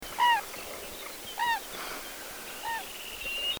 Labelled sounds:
Tundra Swan (Cygnus columbianus)
- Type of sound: flight call
- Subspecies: columbianus
- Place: Gaswell Road, Barrow, North Slope Borough, Alaska, United States
- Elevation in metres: 0
- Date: 2015-06-12 11:02